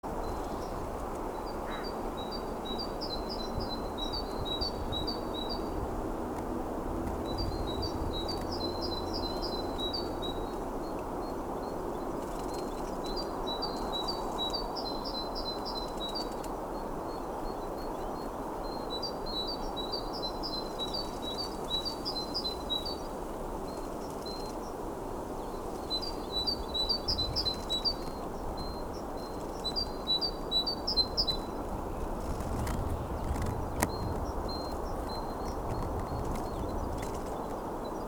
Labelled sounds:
Great Tit (Parus major)
- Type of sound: song
- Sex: male
- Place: Cheboksary, gorod Cheboksary, Республика Чувашская - Чувашия, Russian Federation
- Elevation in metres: 190
- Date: 2015-03-27 10:00